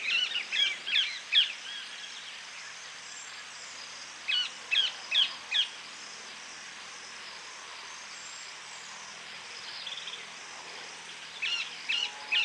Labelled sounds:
Black-hooded Antwren (Formicivora erythronotos)